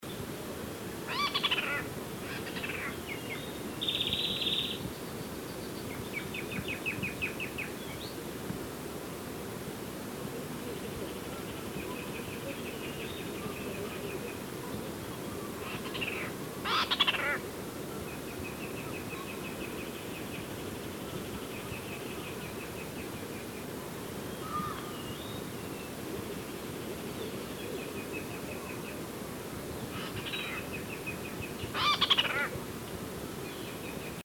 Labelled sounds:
Squirrel Cuckoo (Piaya cayana)
- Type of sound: call
- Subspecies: mesura
- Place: Zamora-Chinchipe: Chinapinza at 1700 m, Ecuador
- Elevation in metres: 1700
- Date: 1990-09-12